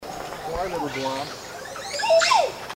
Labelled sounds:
Montezuma Oropendola (Psarocolius montezuma)
- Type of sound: song
- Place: Rancho Naturalista, Costa Rica
- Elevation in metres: 950
- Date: 2014-01-09 10:00